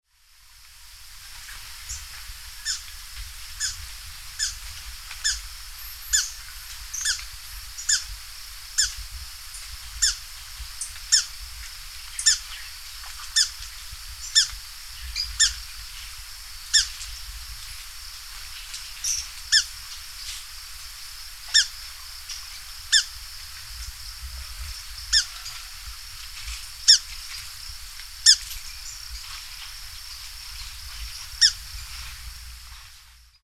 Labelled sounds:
Brazilian Ruby (Clytolaema rubricauda)
- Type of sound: song
- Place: PN Itatiaia-Hotel Simon, Rio de Janeiro, Brazil
- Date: 2004-02-24